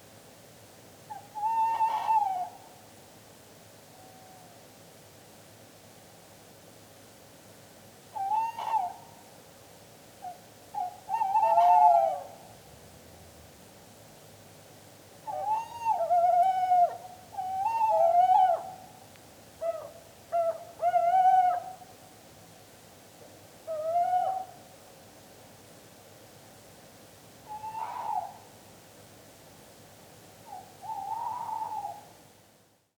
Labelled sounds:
Tawny Owl (Strix aluco)